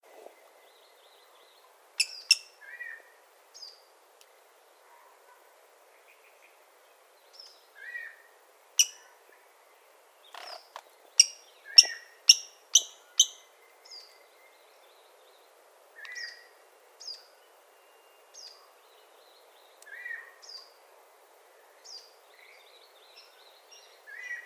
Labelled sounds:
Brown-breasted Bamboo Tyrant (Hemitriccus obsoletus)
- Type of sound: call, song
- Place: Itatiaia National Park - Agulhas Negras road, Brazil
- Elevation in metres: 2100
- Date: 2016-09-17 16:00